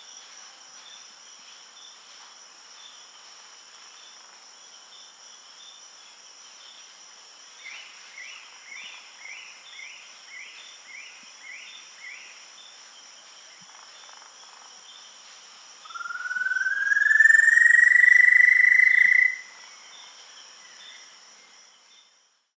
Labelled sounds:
Scaly-throated Honeyguide (Indicator variegatus)
- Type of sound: song